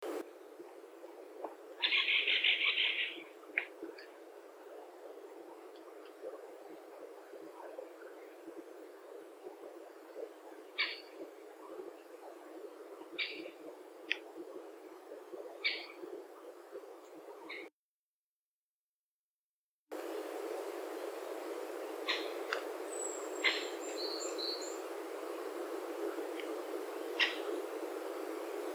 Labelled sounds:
Great Spotted Woodpecker (Dendrocopos major)
- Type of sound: call
- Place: Augsburg, Siebenbrunn-Süd north, Germany
- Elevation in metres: 500
- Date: 2017-09-30 18:30